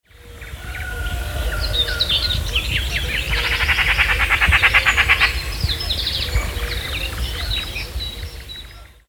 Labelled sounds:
Eurasian Magpie (Pica pica)
- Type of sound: call
- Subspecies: pica
- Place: Porsemosen, Denmark
- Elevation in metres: 10
- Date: 1998-06-04 17:10
- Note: Ref. tape CLXXIV A 448-454